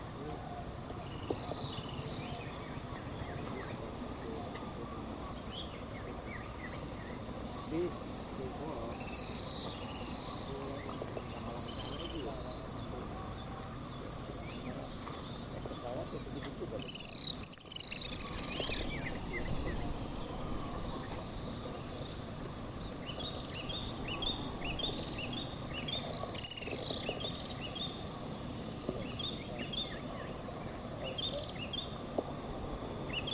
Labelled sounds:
House Swift (Apus nipalensis)
- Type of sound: flight call
- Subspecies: furcatus
- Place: Payangan, Kabupaten Gianyar, Bali, Indonesia
- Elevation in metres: 700
- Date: 2015-06-03 10:00
- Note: Nesting under a road culvert near the big dam